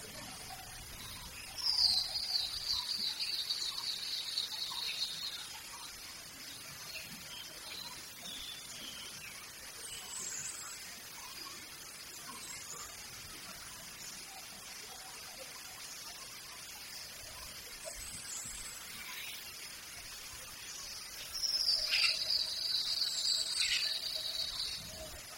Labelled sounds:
Long-tailed Broadbill (Psarisomus dalhousiae)
- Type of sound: song
- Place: Tapan Road, West Sumatra, Sumatra, Indonesia
- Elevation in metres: 1100
- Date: 2015-03-01 10:00